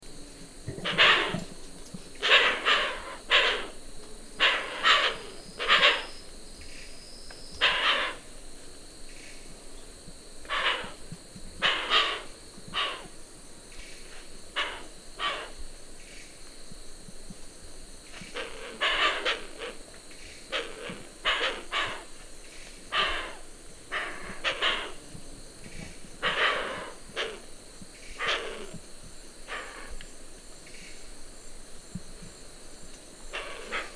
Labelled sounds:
Hoatzin (Opisthocomus hoazin)
- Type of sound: call
- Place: Cocococha, Explorer's Inn, Madre de Dios, Peru
- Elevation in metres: 150
- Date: 2011-04-10 11:30
- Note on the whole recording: calls from two or three birds along the edge of a large lake